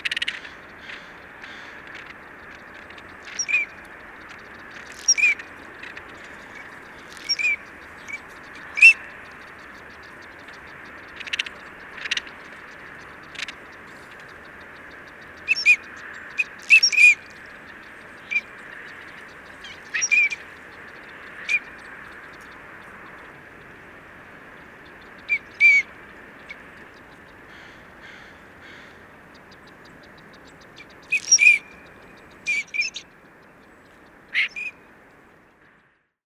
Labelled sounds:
Green-winged Teal (Anas carolinensis)
- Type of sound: call